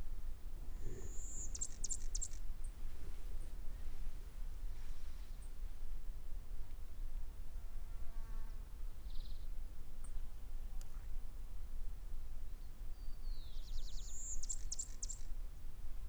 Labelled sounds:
Ash-breasted Sierra Finch (Geospizopsis plebejus)
- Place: El Condor, San Alberto, Córdoba, Argentina
- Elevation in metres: 1900
- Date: 2022-12-18 09:30